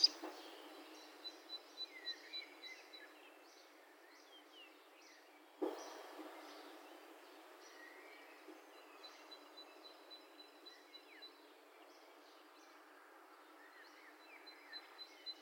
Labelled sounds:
House Sparrow (Passer domesticus)